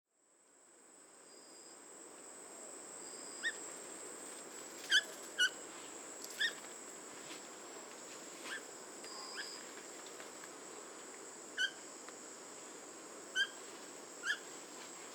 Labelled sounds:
White-streaked Friarbird (Melitograis gilolensis)
- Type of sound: alarm call
- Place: Lolobata National Park, Binagara Halmahera, Indonesia
- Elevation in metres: 190
- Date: 2015-01-03 10:10
- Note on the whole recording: Anixety call from breeding bird